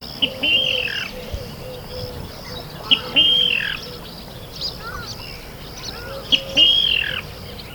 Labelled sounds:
Water Rail (Rallus aquaticus)
- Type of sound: call
- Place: Bafa Gölu, Turkey
- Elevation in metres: 30
- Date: 2015-06-02 07:00